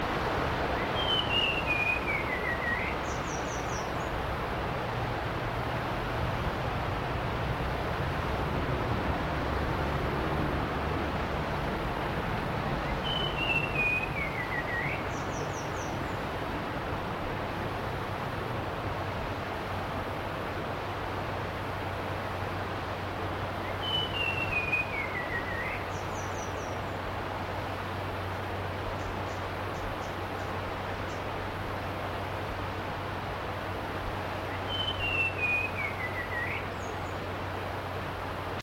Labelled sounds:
Spot-winged Thrush (Geokichla spiloptera)
- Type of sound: song
- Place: near Hakgala, c. 12 km from Nuwara Eliya, Sri Lanka
- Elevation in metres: 12
- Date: 1997-05-10
- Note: Previously published on AVoCet as AV5727. Certainty: 100%. ID determined by: not specifically indicated; recordist normally sees birds recorded and indicates if any question; distinctive in range. GPS: Google Earth